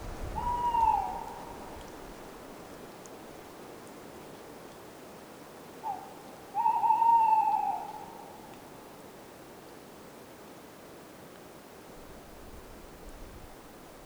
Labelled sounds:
Tawny Owl (Strix aluco)
- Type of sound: song
- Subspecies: aluco
- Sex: male
- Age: adult
- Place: Szokolya, Vác District, Pest County, Hungary
- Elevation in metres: 700
- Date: 2012-03-02 03:30